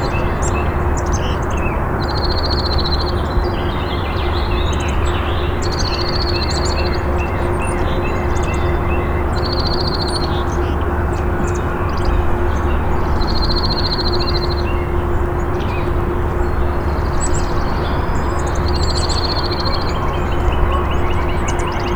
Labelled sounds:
Dark-eyed Junco (Junco hyemalis)
- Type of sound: song